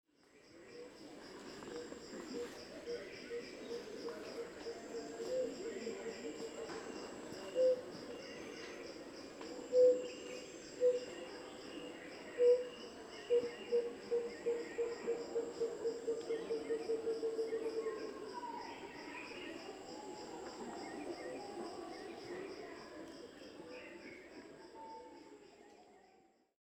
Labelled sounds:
Blue-headed Wood Dove (Turtur brehmeri)
- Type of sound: song
- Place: Kakum NP, Ghana
- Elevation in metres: 140
- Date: 2017-11-04 10:48